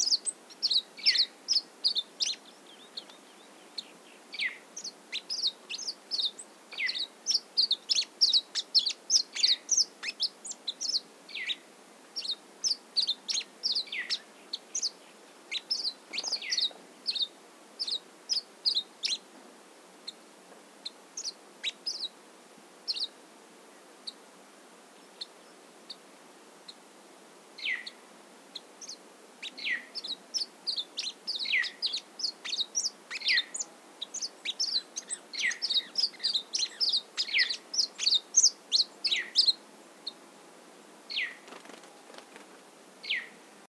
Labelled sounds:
Glossy Flowerpiercer (Diglossa lafresnayii)